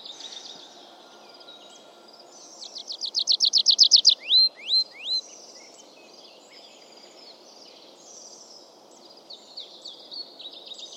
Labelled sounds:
Tree Pipit (Anthus trivialis)
- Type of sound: song